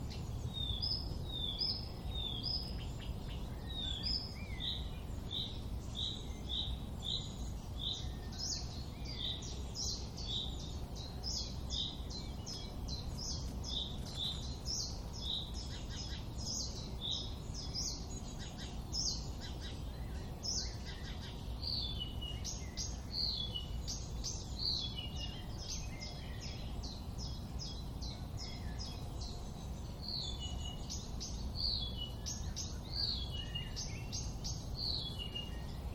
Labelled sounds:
Blyth's Reed Warbler (Acrocephalus dumetorum)
- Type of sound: imitation, song
- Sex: male
- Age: adult
- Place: Region Hannover (near Langenhagen), Niedersachsen, Germany
- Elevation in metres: 50
- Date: 2021-06-24 05:34
- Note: Tascam DR-05X – recording not modified. Recorded in ground herbal layer. Bird was mainly singing from the top of a mugwort (Artemisia vulgaris – „Beifuß“ in German) plant. Scale song and multiple imitations of Fringilla coelebs rain call and Passer domesticus call